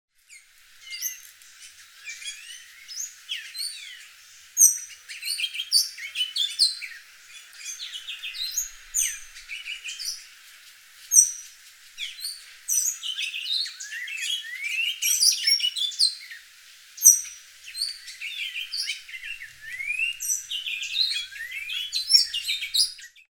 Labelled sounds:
Cinnamon-bellied Saltator (Saltator grandis)
- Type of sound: call
- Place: Mejicanos, San Salvador, San Salvador, El Salvador
- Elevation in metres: 750
- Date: 2012-10-20